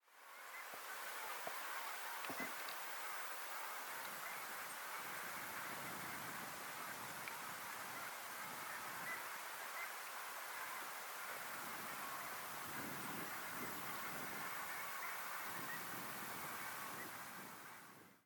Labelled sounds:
Long-tailed Duck (Clangula hyemalis)
- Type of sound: call
- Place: Kappelshamnsviken, Sweden
- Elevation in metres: 0
- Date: 2020-10-30 14:00